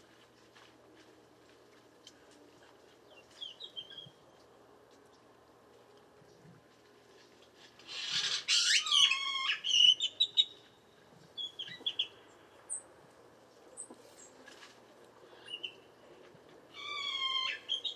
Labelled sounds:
Great-tailed Grackle (Quiscalus mexicanus)